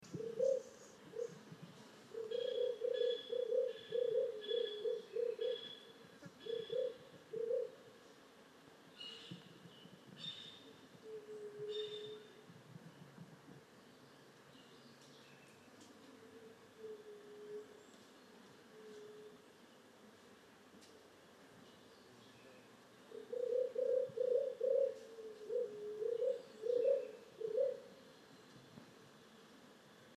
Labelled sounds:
Russet-crowned Motmot (Momotus mexicanus)
- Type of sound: call
- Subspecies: mexicanus
- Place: Tecuitata (pueblo), Nayarit, Mexico
- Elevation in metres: 400
- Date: 2019-04-28 10:49